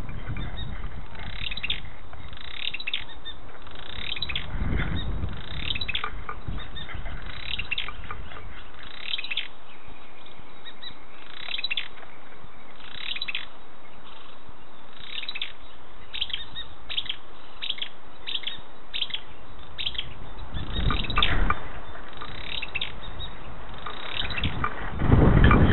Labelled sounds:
Tawny-crowned Pygmy Tyrant (Euscarthmus meloryphus)
- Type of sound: song